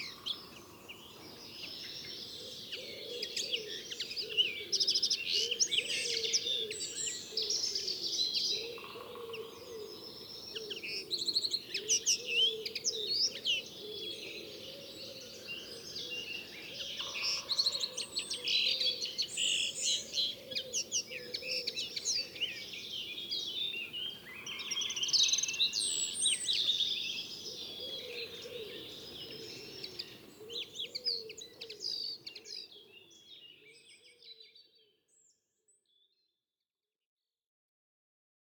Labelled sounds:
Common Linnet (Linaria cannabina)
- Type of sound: song